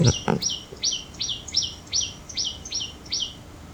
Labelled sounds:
Common Tailorbird (Orthotomus sutorius)
- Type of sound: call
- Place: IIT Madras, Chennai, Tamil Nadu, India
- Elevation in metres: 10
- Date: 2018-09-03 13:00